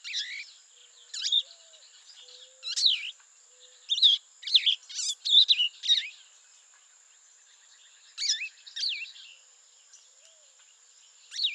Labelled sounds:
Cassin's Vireo (Vireo cassinii)